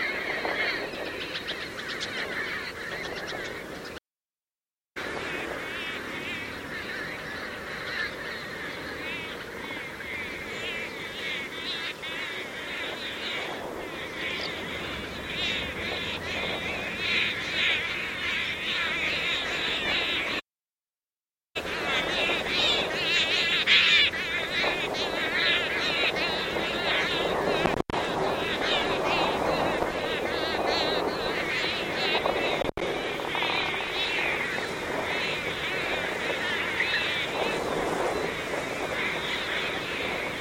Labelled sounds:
Large Grey Babbler (Argya malcolmi)
- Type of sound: call